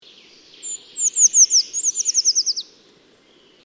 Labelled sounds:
Eurasian Treecreeper (Certhia familiaris)
- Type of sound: song
- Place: Bialowieza, Poland
- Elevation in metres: 170
- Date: 2012-05-19 00:00